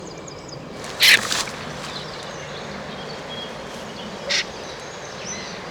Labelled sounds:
Common Snipe (Gallinago gallinago)
- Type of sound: flight call
- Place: Gif-sur-Yvette, Essonne, Île-de-France, France
- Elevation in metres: 70
- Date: 2020-02-23 19:00